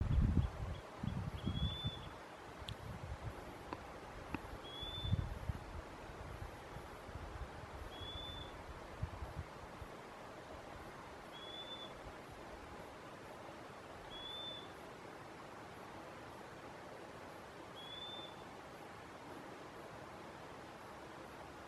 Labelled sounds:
Western Wood Pewee (Contopus sordidulus)
- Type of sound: song
- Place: V/Bellavista Sibundoy, Putumayo, Colombia
- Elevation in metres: 2500
- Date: 2015-04-26 16:25